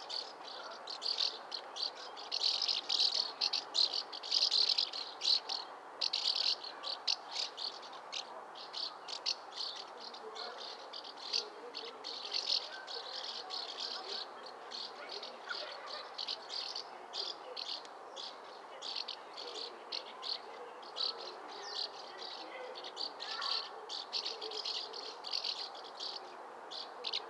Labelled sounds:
Common House Martin (Delichon urbicum)
- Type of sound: flight call